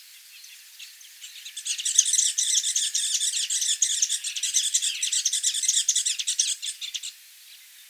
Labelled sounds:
Stripe-headed Sparrow (Peucaea ruficauda)
- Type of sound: call, duet
- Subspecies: acuminata
- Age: adult
- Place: Tres de Mayo, Emiliano Zapata, Morelos, Mexico
- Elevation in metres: 1500
- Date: 2020-07-26 08:00